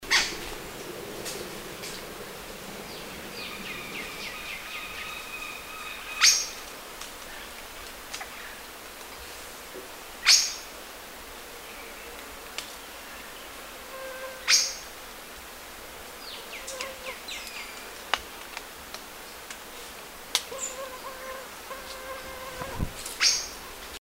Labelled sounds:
Black-headed Saltator (Saltator atriceps)
- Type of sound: call
- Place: Biotopo Cerro Cahui, Peten, Guatemala
- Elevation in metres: 320
- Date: 2013-03-11 15:00